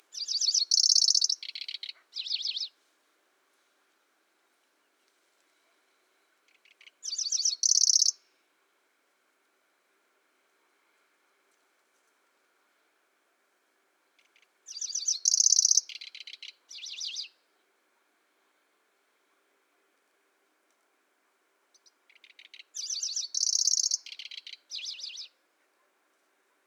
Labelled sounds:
Pallas's Grasshopper Warbler (Helopsaltes certhiola)
- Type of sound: song
- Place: Slyudyansky District, Irkutskaya oblast', Russian Federation
- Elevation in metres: 460
- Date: 2019-06-19 06:00